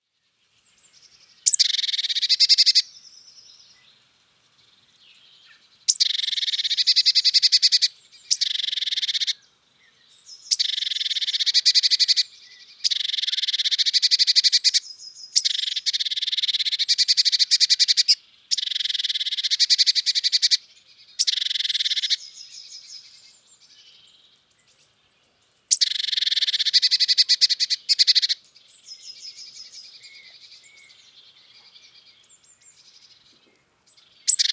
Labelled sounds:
Eurasian Blue Tit (Cyanistes caeruleus)
- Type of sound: call
- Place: Tiptree, Essex, England, United Kingdom
- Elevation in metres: 30
- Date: 2018-04-05 17:00